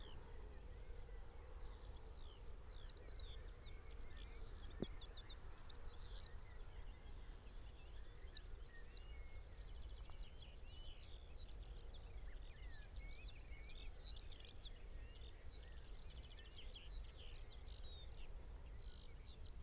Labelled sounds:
Western Yellow Wagtail (Motacilla flava)
- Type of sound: call, flight call
- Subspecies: flavissima
- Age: adult
- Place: Ryedale District (near West Lutton), North Yorkshire, England, United Kingdom
- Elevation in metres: 120
- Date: 2021-05-28 07:08